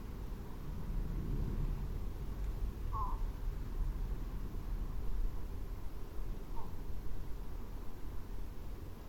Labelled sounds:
Eurasian Bittern (Botaurus stellaris)
- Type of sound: nocturnal flight call
- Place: Region Hannover (near Uetze), Niedersachsen, Germany
- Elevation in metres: 60
- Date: 2021-03-21 01:20